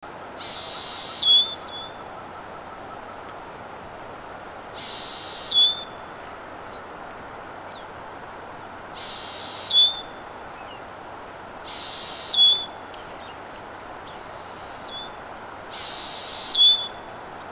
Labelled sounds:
Mourning Sierra Finch (Rhopospina fruticeti)
- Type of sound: song
- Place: Rio Velille en Chamaca, Chumbivilcas - Cusco, Peru
- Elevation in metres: 3475
- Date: 2008-10-20 06:30